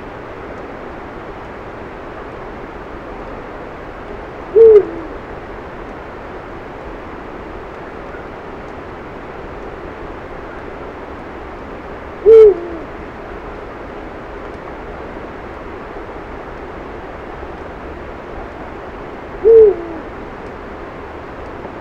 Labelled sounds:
Eurasian Eagle-Owl (Bubo bubo)